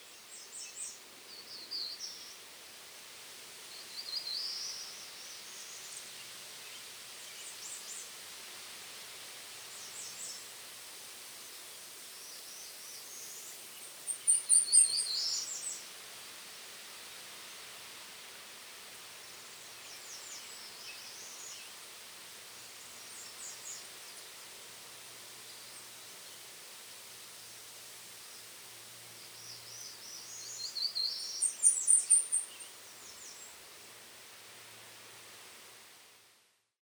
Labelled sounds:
Blackpoll Warbler (Setophaga striata)
- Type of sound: song